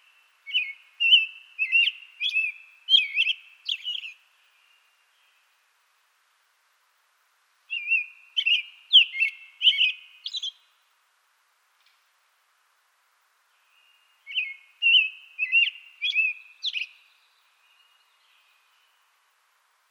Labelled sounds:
American Robin (Turdus migratorius)
- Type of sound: song